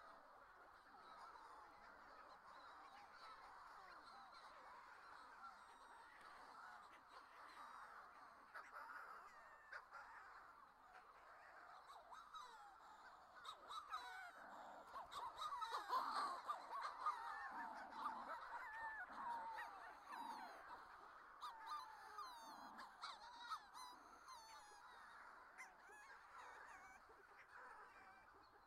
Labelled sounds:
Manx Shearwater (Puffinus puffinus)
- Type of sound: call